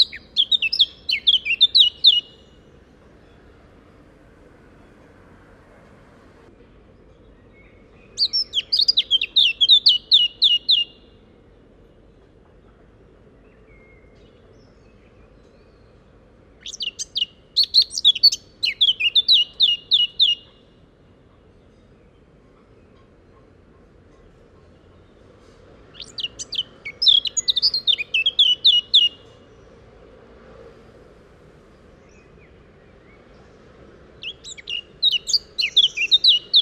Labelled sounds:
Eurasian Blackcap (Sylvia atricapilla)
- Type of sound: song